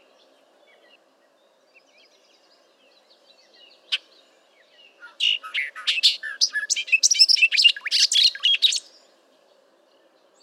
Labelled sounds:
Bobolink (Dolichonyx oryzivorus)
- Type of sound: song